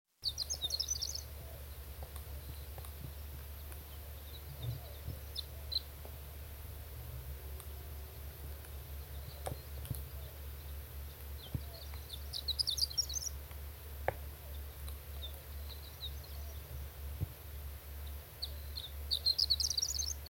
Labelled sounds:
Horned Lark (Eremophila alpestris)
- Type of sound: song
- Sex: male
- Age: adult
- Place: Cibola, La Paz County, Arizona, United States
- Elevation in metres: 70
- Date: 2020-05-07 06:30
- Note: Adult male bird singing from a bare dirt berm in agricultural fields, between cotton and alfalfa. Recording unmodified